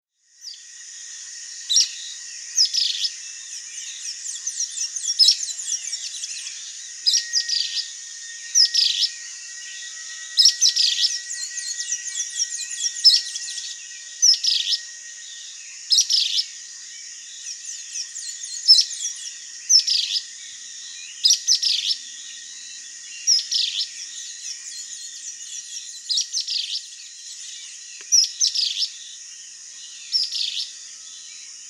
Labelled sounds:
Social Flycatcher (Myiozetetes similis)
- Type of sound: dawn song
- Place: Esquinas lodge, Piedras Blancas NP, Puntarenas, Costa Rica
- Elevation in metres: 100
- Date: 2010-03-22 05:20
- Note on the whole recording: ID certainty 90%. (Background: Blue-grey Tanager)